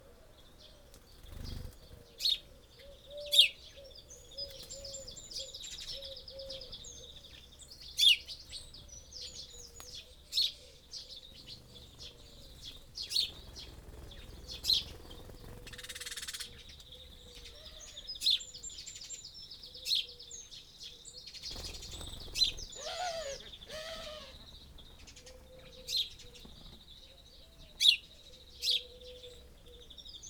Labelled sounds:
House Sparrow (Passer domesticus)
- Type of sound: call
- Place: Ryedale District (near Helperthorpe), North Yorkshire, England, United Kingdom
- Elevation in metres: 80
- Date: 2013-07-23 06:19
- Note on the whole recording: House sparrow call soundscape ... not filtered ... parabolic